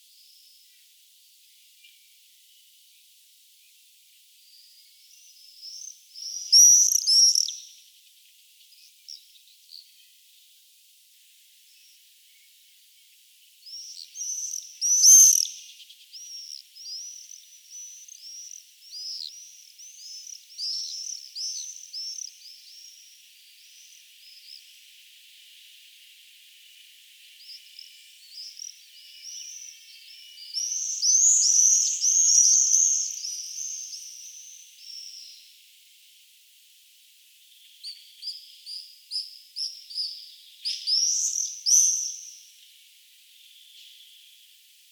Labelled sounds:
Common Swift (Apus apus)